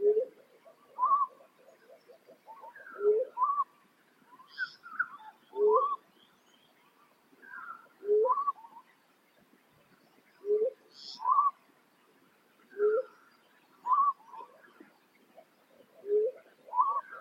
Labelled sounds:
Wetar Ground Dove (Pampusana hoedtii)
- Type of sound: song